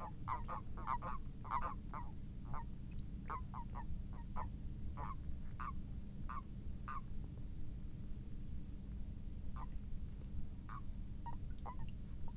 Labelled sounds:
Common Toad (Bufo bufo)
- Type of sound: advertisement call